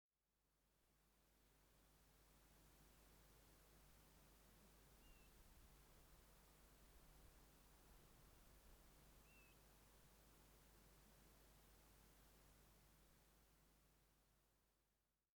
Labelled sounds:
European Golden Plover (Pluvialis apricaria)
- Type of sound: nocturnal flight call
- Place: Rùm, Highland Council, Scotland, United Kingdom
- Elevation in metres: 10
- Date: 2022-09-23 20:54